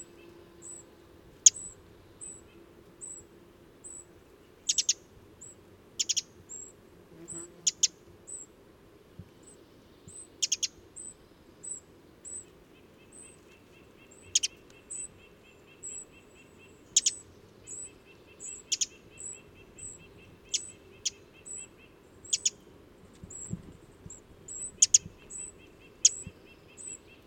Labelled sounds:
Pacific Wren (Troglodytes pacificus)
- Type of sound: call